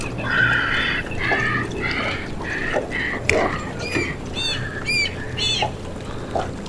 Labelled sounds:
Little Blue Heron (Egretta caerulea)
- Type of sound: flight call
- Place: Nhamundá, Amazonas, Brazil
- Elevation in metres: 0
- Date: 2017-03-04 07:30